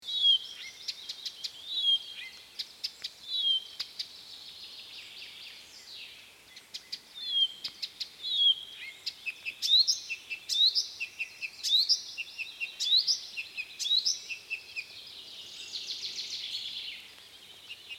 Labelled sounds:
Blyth's Reed Warbler (Acrocephalus dumetorum)
- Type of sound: song
- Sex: male
- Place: Valgjärve Parish, Põlva County, Estonia
- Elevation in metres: 190
- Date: 2014-06-24 09:00